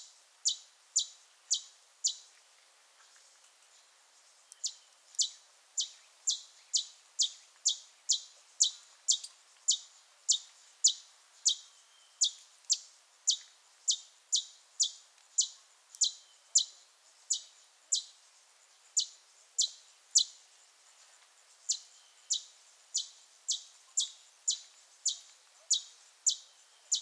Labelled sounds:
Common Bush Tanager (Chlorospingus flavopectus)
- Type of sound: song